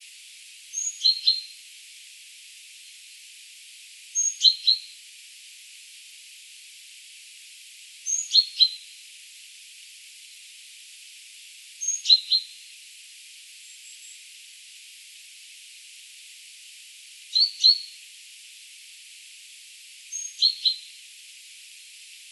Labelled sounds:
Great Tit (Parus major)
- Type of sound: call
- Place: Siebentischwald, Augsburg, Bavarian Swabia, Bavaria, Germany
- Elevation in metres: 500
- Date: 2015-01-07 12:00
- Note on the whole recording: 'call - female(?)' in mixed forest - sound was trapped - For all improvement suggestions of this Bird I would be obliged!